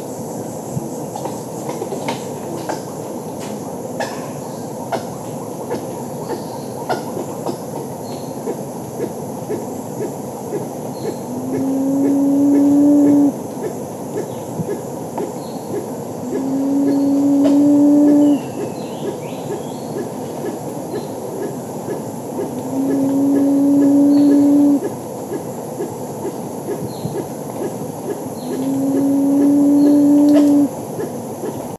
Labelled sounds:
Rufous-vented Ground Cuckoo (Neomorphus geoffroyi)
- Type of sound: song